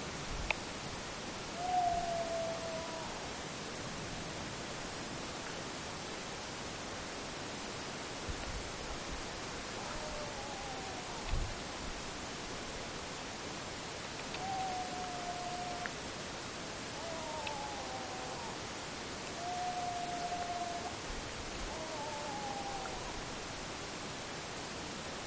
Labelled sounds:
Zino's Petrel (Pterodroma madeira)
- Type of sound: song